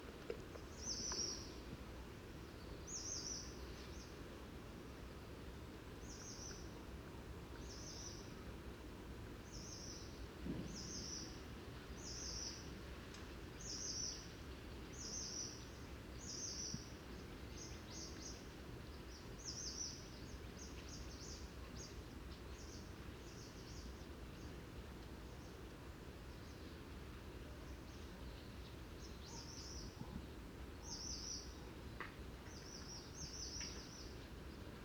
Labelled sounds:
Grey-chinned Minivet (Pericrocotus solaris)
- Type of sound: call
- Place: Heping District, Taichung City, Taiwan
- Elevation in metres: 900
- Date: 2021-02-01 15:30